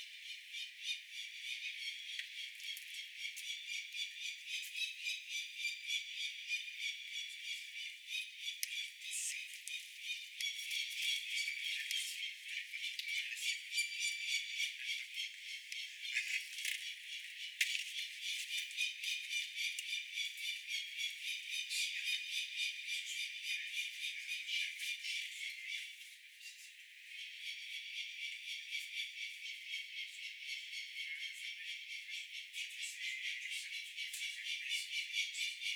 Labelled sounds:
Peregrine Falcon (Falco peregrinus)
- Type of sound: alarm call